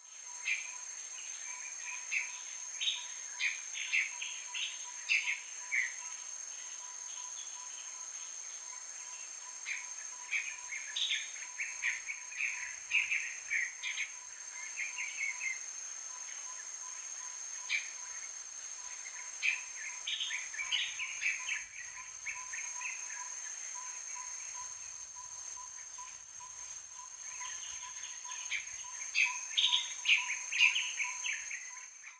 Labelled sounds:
Yellow-streaked Greenbul (Phyllastrephus flavostriatus)
- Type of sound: call
- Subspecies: olivaceogriseus
- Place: Kibira Forest NP (Teza), Burundi
- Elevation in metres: 2200
- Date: 2019-07-14 10:30